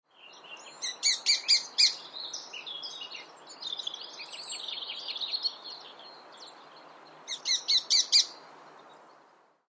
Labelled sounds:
Lesser Spotted Woodpecker (Dryobates minor)
- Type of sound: call
- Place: Waalsdorpervlakte TNO, Meijendel, Wassenaar, ZH, Netherlands
- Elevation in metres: 4
- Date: 2011-04-18 08:50
- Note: Male calling with raised wings in front of female. [52.111, 4.327]